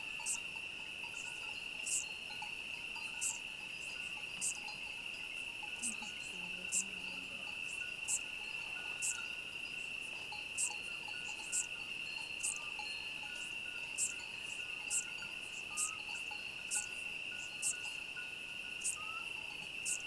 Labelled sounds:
Splendid Marbled Bush-cricket (Eupholidoptera magnifica)
- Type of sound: calling song
- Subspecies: magnifica
- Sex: male
- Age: adult
- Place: Arbus, South Sardinia, Sardinia, Italy
- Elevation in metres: 480
- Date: 2010-08-18 22:20